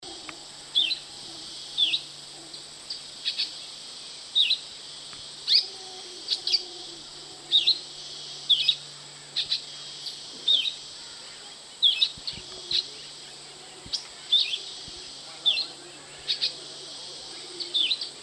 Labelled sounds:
Scarlet-rumped Tanager (Ramphocelus passerinii)
- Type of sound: call
- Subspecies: passerinii
- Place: Refigio Bartola, Rio San Juan, Nicaragua
- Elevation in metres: 90
- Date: 2014-09-20 12:30